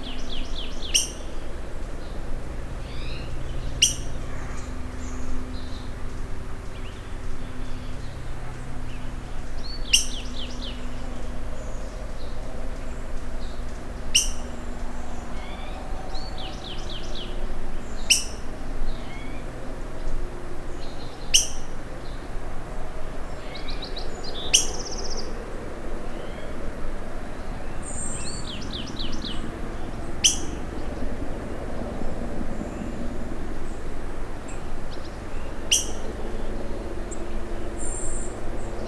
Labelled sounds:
Black-headed Grosbeak (Pheucticus melanocephalus)
- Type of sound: call